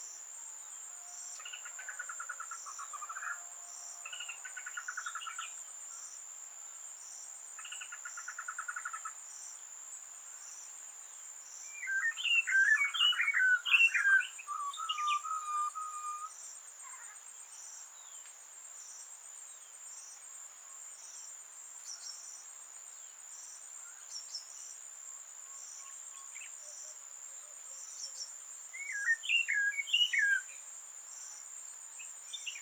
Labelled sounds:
Blue-shouldered Robin-Chat (Cossypha cyanocampter)
- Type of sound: song